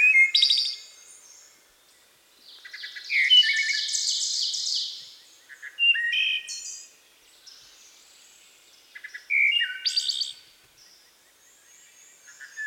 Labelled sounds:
Wood Thrush (Hylocichla mustelina)
- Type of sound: song